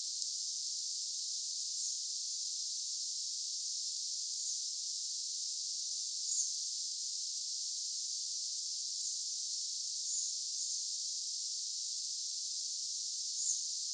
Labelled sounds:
Hawfinch (Coccothraustes coccothraustes)
- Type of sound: call